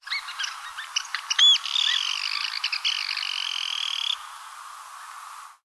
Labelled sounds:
Ash-breasted Tit-Tyrant (Anairetes alpinus)
- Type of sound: call
- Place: Abra Malaga area, Cuzco, Peru
- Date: 2009-08-02 08:00
- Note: ID certainty 100%. (Archiv. tape 547 side A track 162 seq. A)